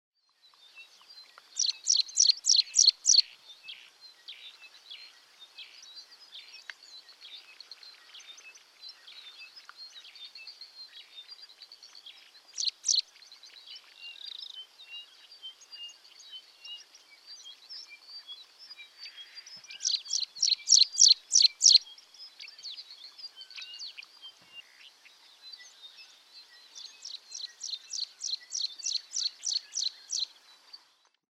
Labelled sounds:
African Pipit (Anthus cinnamomeus)
- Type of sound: song
- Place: Entrance road Nyika NP, Malawi
- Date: 2017-12-12 06:15